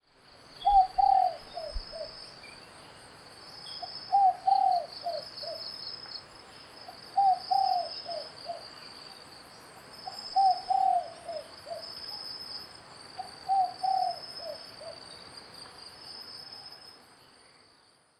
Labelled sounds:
Spotted Dove (Spilopelia chinensis)
- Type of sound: song
- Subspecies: tigrina
- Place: Phou Phanang (Tun Wealth), Vientiane Prefecture, Laos
- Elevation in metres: 180
- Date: 2021-10-18 08:00